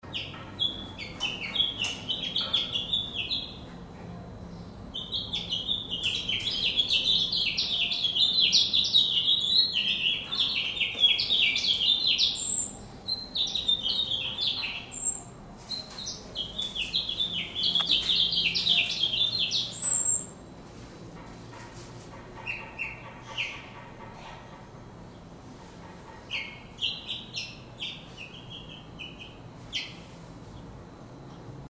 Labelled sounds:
House Finch (Haemorhous mexicanus)
- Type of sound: song
- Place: Colima, Colima Municipality, Colima, Mexico
- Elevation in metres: 550
- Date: 2022-05-03 13:00